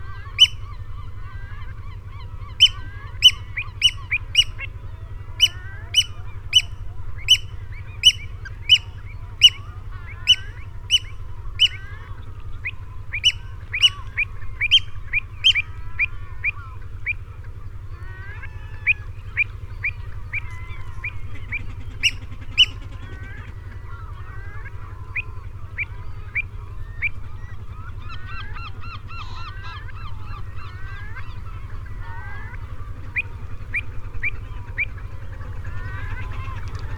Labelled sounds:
Pied Avocet (Recurvirostra avosetta)